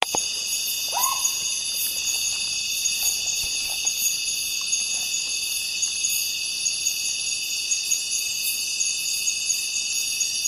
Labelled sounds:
Sunda Scops Owl (Otus lempiji)
- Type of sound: call
- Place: Harapan Rainforest, Jambi, Indonesia
- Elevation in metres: 70
- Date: 2011-06-18 03:30